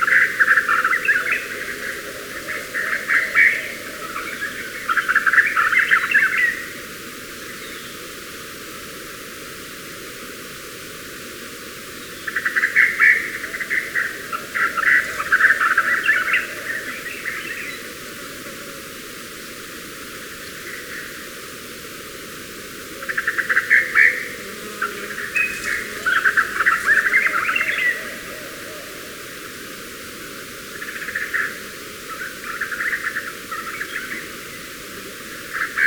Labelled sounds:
Little Greenbul (Eurillas virens)